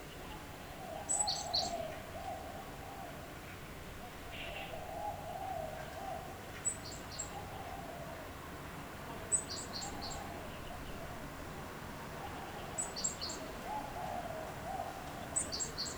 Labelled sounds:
Japanese Tit (Parus minor)
- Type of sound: call